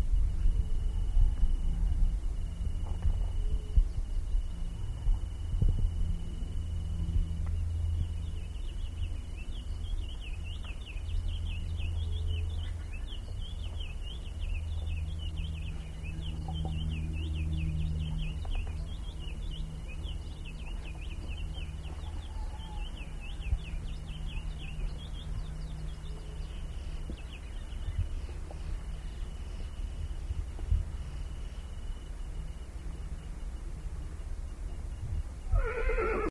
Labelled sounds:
Large-billed Seed Finch (Sporophila crassirostris)
- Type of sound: song